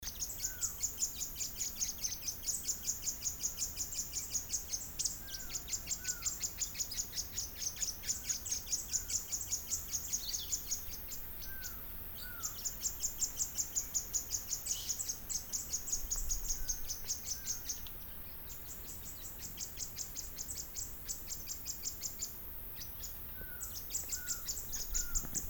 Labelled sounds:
Checker-throated Stipplethroat (Epinecrophylla fulviventris)
- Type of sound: song
- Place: Pipeline Road, Soberania National Park, Panama
- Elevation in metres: 70
- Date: 2017-03-23 09:53